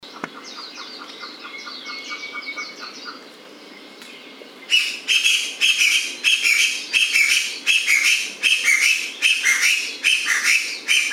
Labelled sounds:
Taiwan Bamboo Partridge (Bambusicola sonorivox)
- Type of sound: song
- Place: Kwanghua (nr Fireflies), Zhuqi Township, Chiayi County, Taiwan
- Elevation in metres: 1200
- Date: 2014-05-03 06:00